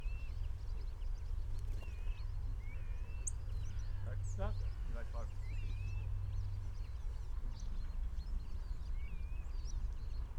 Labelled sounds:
Little Bunting (Emberiza pusilla)
- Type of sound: call, flight call
- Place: Nabben, Skanör-Falsterbo, Vellinge Municipality, Skåne County, Sweden
- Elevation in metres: 0
- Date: 2023-09-27 07:44
- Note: First heard calling at 07:05 hours, then seen and heard again at 07:44, when it left the observation point and migrating southwest with reed buntings